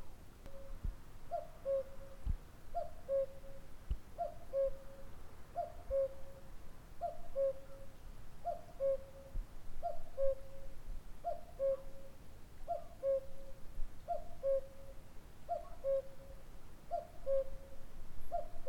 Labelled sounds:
Common Cuckoo (Cuculus canorus)
- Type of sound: song